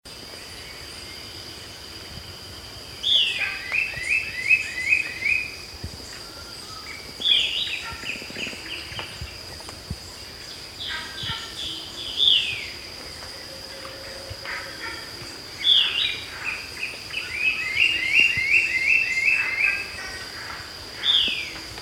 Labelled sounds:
Brown-billed Scythebill (Campylorhamphus pusillus)
- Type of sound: song
- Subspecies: pusillus
- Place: Napo: Napo Galeras, Ecuador
- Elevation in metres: 1175
- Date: 2005-04-03 06:50